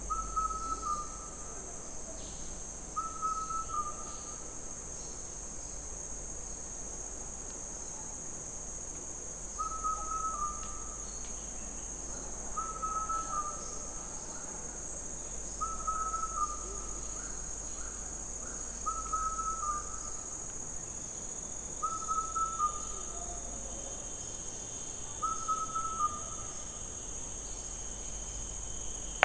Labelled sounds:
Indian Cuckoo (Cuculus micropterus)
- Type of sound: call